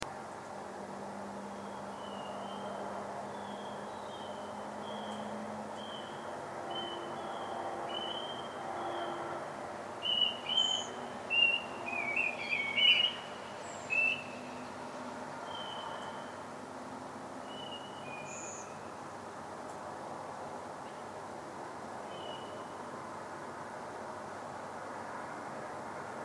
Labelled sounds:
European Golden Plover (Pluvialis apricaria)
- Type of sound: call, flight call, nocturnal flight call
- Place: Résidence Bichat (near Châlons-en-Champagne), Marne, Grand Est, France
- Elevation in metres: 90
- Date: 2023-11-18 02:00